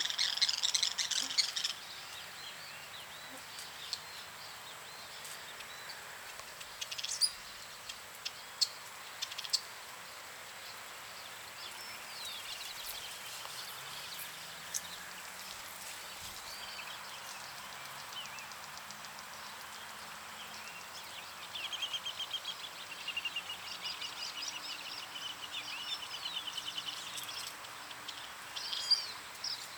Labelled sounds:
Dinelli's Doradito (Pseudocolopteryx dinelliana)
- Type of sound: song